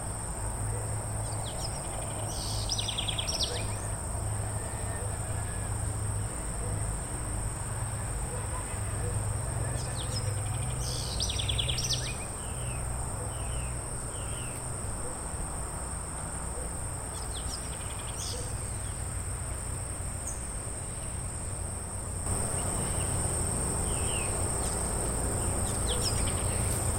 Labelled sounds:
House Wren (Troglodytes aedon)
- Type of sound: song
- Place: Villavicencio, Meta, Colombia
- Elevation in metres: 750
- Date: 2016-10-12 08:00
- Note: One male seen and heard undergrown adyacent to gallery forest. Recording distance was 8 meters